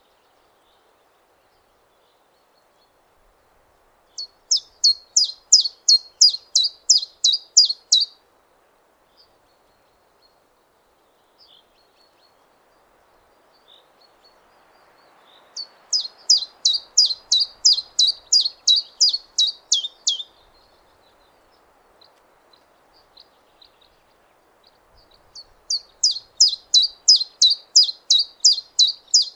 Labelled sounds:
Common Chiffchaff (Phylloscopus collybita)
- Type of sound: song